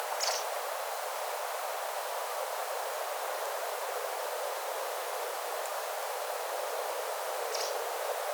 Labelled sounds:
White Wagtail (Motacilla alba)
- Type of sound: call
- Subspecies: baicalensis
- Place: Rechka Mishiha village at Baikal Ringing Station, Tankhoy, Irkutsk, Russian Federation
- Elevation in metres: 461
- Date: 2018-05-26 14:41